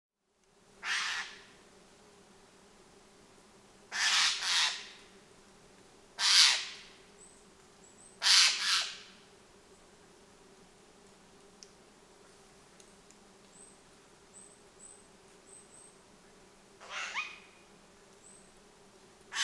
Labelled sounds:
Eurasian Jay (Garrulus glandarius)
- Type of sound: call
- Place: Sainte-Colombe-sur-Guette, Aude, Occitanie, France
- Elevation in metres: 1200
- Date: 2022-10-30 11:10
- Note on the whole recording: dc-r302 + stereo clippy em272